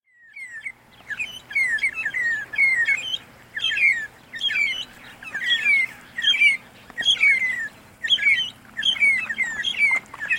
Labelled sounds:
Magpie Shrike (Urolestes melanoleucus)
- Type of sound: call
- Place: Ngamiland South District, North West, Botswana
- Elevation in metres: 950
- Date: 2014-02-11 15:06